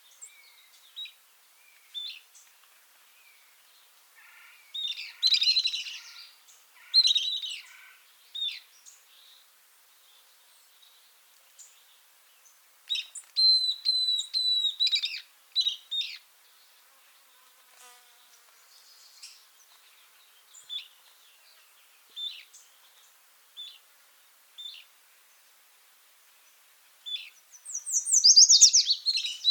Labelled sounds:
Northern Beardless Tyrannulet (Camptostoma imberbe)
- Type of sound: call